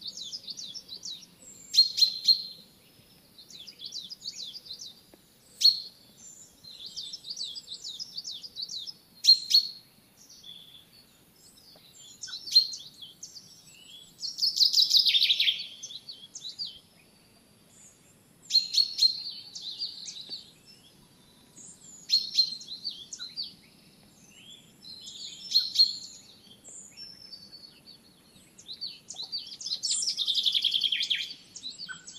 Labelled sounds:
Common Chaffinch (Fringilla coelebs)